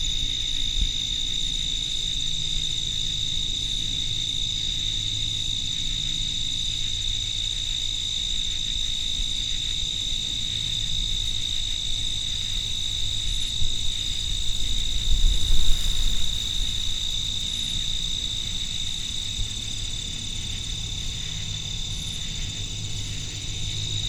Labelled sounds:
Black-horned tree cricket (Oecanthus nigricornis)
- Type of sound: calling song
- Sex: male
- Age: adult
- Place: Croton Point Park, Croton-on-Hudson, Westchester County, New York, United States
- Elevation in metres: 30
- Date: 2023-08-29 21:00
- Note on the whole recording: Habitat: capped landfill grassland with native and invasive grasses. Note faster pulse rate due to higher temperature